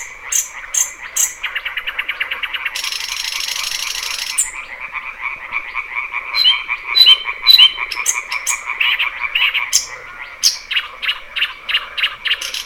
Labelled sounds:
Thrush Nightingale (Luscinia luscinia)